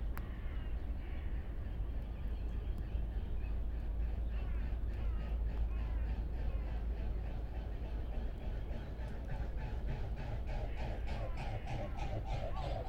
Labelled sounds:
Mute Swan (Cygnus olor)
- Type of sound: Wingbeats